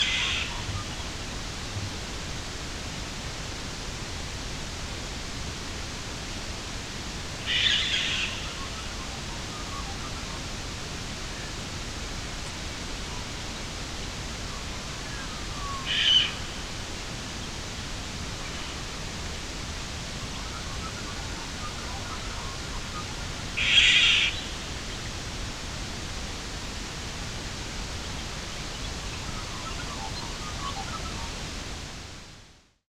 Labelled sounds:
Eastern Barn Owl (Tyto javanica)
- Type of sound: call